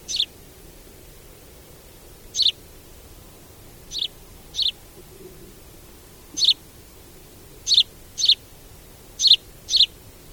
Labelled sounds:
House Sparrow (Passer domesticus)